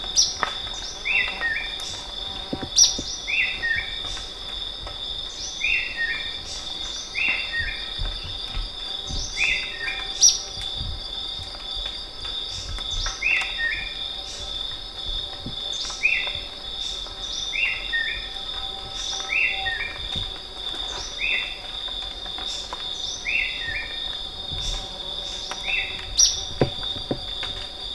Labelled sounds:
Ornate Flycatcher (Myiotriccus ornatus)
- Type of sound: song